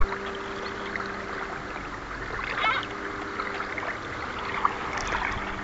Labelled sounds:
Lesser Black-backed Gull (Larus fuscus)
- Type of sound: call
- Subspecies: heuglini
- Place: Cheboksary, Russian Federation
- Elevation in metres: 65
- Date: 2012-08-26
- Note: migaration